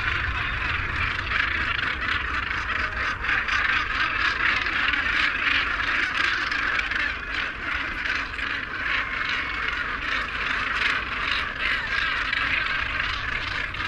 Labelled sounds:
Northern Gannet (Morus bassanus)